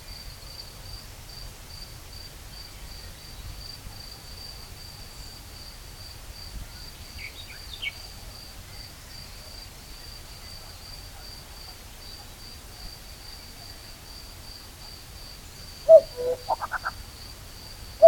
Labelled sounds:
Common Cuckoo (Cuculus canorus)
- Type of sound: song